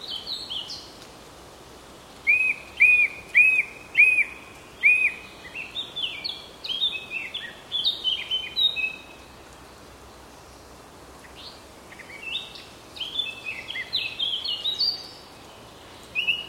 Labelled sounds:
Song Thrush (Turdus philomelos)
- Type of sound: song